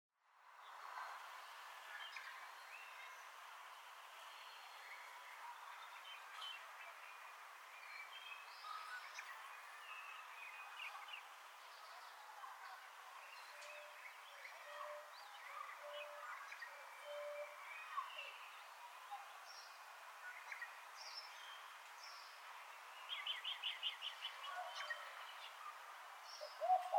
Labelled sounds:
Grey Treepie (Dendrocitta formosae)
- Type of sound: call, song
- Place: Tianlin Community, Shanghai Shi, China
- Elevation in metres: 10
- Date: 2021-05-08 10:00
- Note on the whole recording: TASCAM DR-44WL 01:17 song started